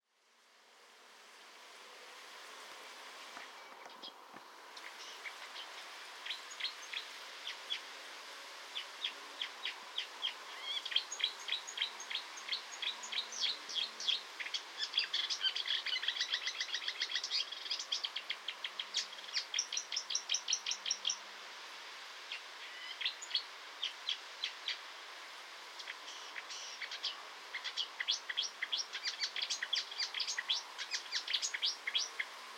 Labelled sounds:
Marsh Warbler (Acrocephalus palustris)
- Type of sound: imitation
- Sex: male
- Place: Hagby ekopark, Täby, Stockholms län, Sweden
- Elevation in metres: 10
- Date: 2022-06-18 23:30